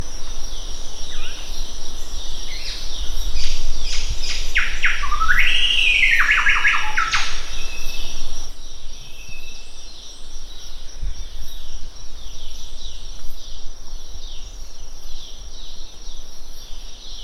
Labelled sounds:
Oriole Whistler (Pachycephala orioloides)
- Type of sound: call
- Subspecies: centralis
- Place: Just below Pat kolo hut(?), Kolombangara, New Georgia Group, Western Province, Solomon Islands
- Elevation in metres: 550
- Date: 2012-07-15 14:00